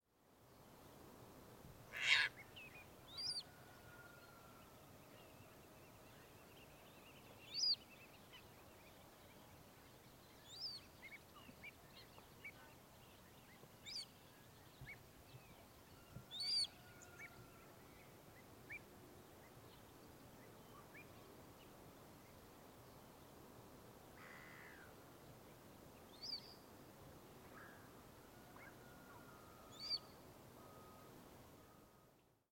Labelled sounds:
Caspian Tern (Hydroprogne caspia)
- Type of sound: flight call
- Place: Sado (near Setúbal Municipality), Setúbal, Setubal, Portugal
- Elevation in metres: 0
- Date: 2021-12-29 15:00